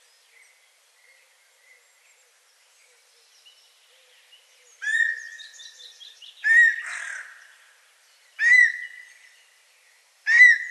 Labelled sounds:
Greater Spotted Eagle (Clanga clanga)
- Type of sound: call